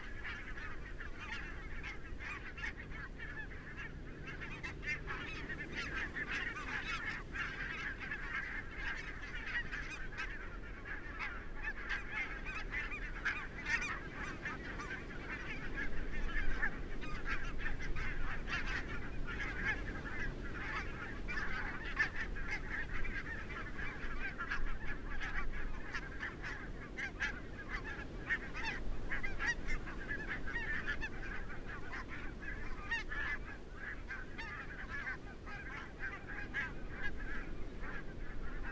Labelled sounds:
Barnacle Goose (Branta leucopsis)